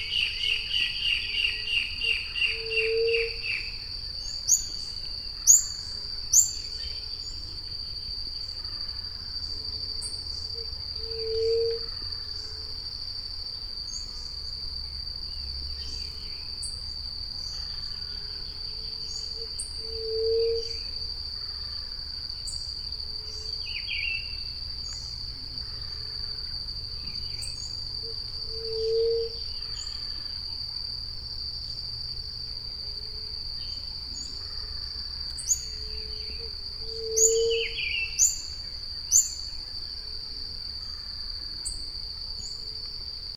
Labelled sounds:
Yellow-olive Flatbill (Tolmomyias sulphurescens)
- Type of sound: song